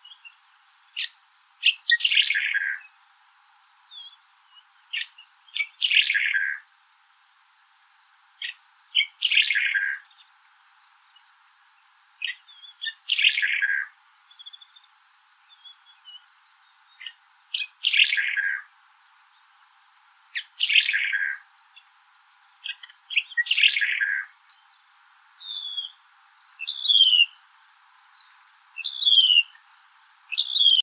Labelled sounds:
Red-breasted Swallow (Cecropis semirufa)
- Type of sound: call